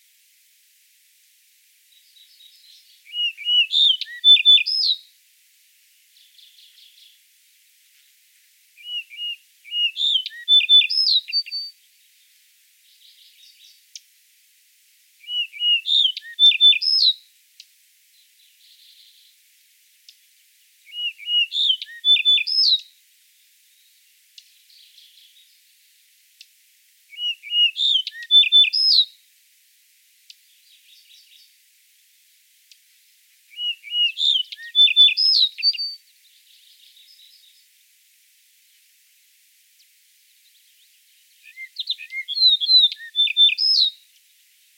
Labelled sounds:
Yellow-breasted Bunting (Emberiza aureola)
- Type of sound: song